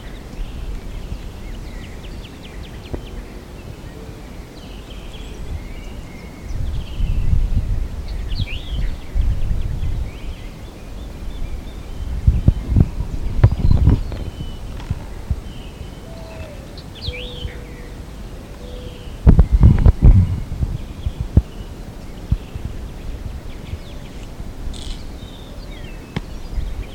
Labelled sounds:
White-eyed Vireo (Vireo griseus)
- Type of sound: song